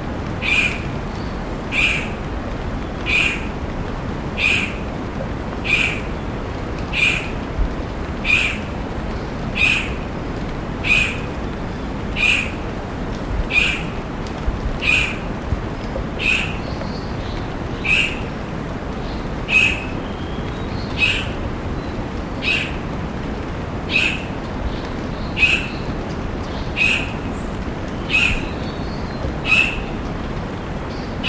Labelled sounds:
Chestnut Forest Rail (Rallicula rubra)
- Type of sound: song